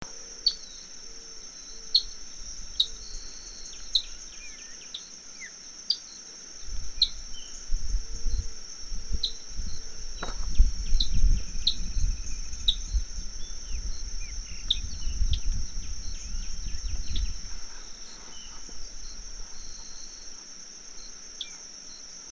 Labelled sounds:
Rufous-sided Crake (Laterallus melanophaius)
- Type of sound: call
- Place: Montanha, Espírito Santo, Brazil
- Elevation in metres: 190
- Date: 2018-03-03 16:00
- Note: FCF2398 - Fonoteca Casa da Floresta